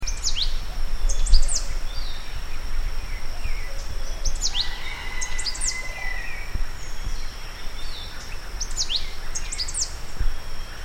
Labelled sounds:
White-lored Euphonia (Euphonia chrysopasta)
- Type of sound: song
- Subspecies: chrysopasta
- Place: Mirador de Lumbaqui, Sucumbios, Ecuador
- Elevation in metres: 800
- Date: 2012-01-18 07:52